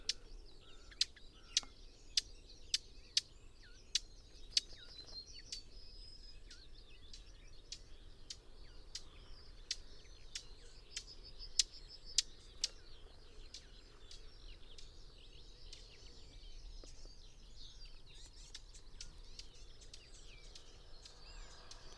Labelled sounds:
Lesser Whitethroat (Curruca curruca)
- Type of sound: call
- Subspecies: curruca
- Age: adult
- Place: Ryedale District, (near Helperthorpe), North Yorkshire, England, United Kingdom
- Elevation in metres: 80
- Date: 2020-07-08 06:52
- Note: Lesser whitethroat call ... dpa 4060s in parabolic to MixPre3 ... not edited ... background noise